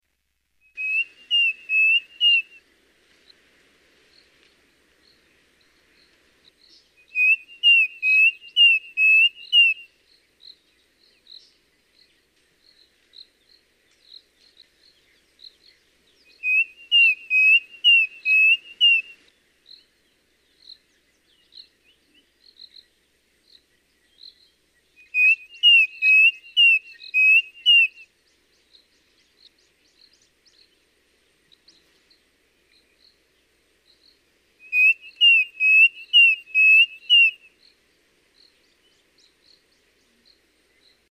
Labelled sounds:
Klaas's Cuckoo (Chrysococcyx klaas)
- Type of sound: song
- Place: Kruger NP, South Africa
- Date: 2007-01-08